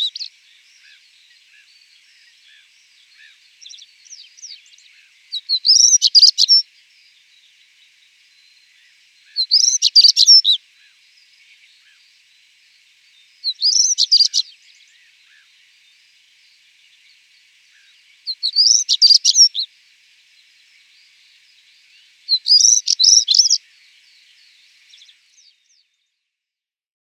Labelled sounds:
European Stonechat (Saxicola rubicola)
- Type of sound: song